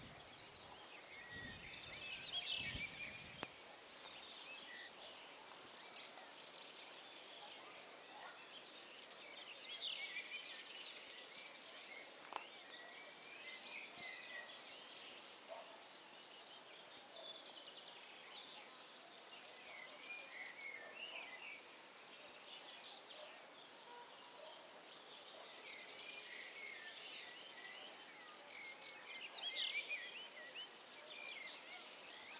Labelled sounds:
Rock Bunting (Emberiza cia)
- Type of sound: call
- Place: Tierra de Barros (near Hornachos), Badajoz, Extremadura, Spain
- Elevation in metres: 700
- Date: 2020-05-05 20:00